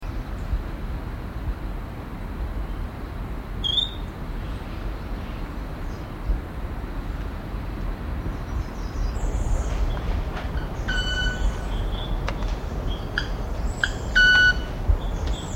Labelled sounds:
Club-winged Manakin (Machaeropterus deliciosus)
- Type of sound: call, song
- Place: Lower Tandayapa Valley, Pichincha, Ecuador
- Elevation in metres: 1600
- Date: 1999-10-03 09:00